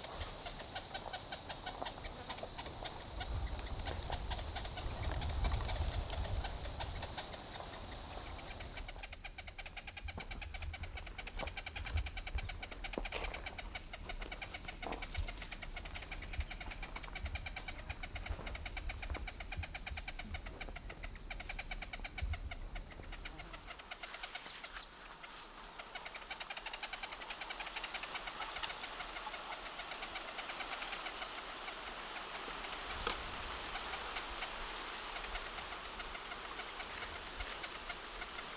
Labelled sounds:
Greater Honeyguide (Indicator indicator)
- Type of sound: call